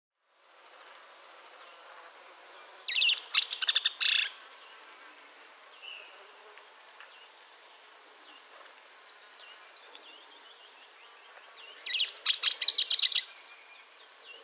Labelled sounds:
Rufous-crowned Sparrow (Aimophila ruficeps)
- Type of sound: song
- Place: Pinnacles Trail, Big Bend National Park, Brewster Co., Texas, United States
- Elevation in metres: 1600
- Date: 2011-06-22 09:12